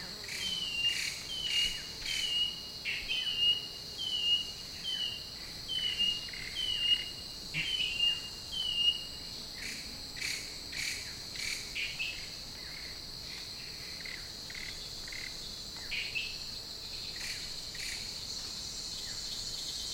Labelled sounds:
Cinereous Mourner (Laniocera hypopyrra)